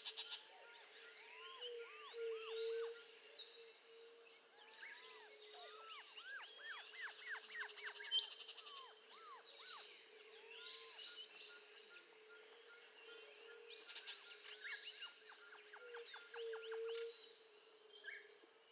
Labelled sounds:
Citreoline Trogon (Trogon citreolus)
- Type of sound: song